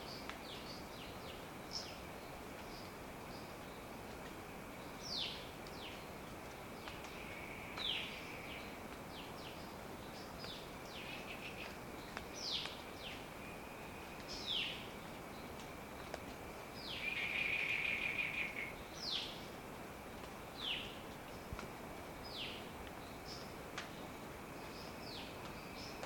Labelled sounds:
White-capped Tanager (Sericossypha albocristata)